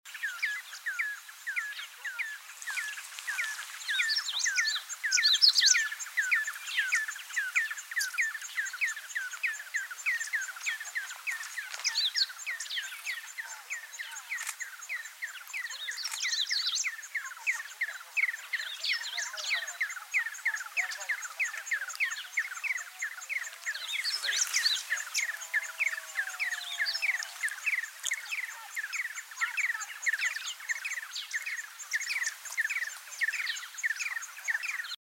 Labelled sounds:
Yellow-breasted Barbet (Trachyphonus margaritatus)
- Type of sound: song
- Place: Melka Ghebdu, North Shewa, Amhara, Ethiopia
- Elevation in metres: 1400
- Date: 2015-01-06 09:32